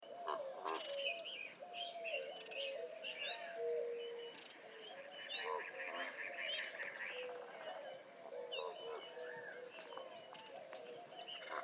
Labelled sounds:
Northern Raven (Corvus corax)
- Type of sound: call
- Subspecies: sinuatus
- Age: adult
- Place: Portal, Arizona, United States
- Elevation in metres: 1400
- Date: 2019-05-27 05:26
- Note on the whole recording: perched several times, departing at the end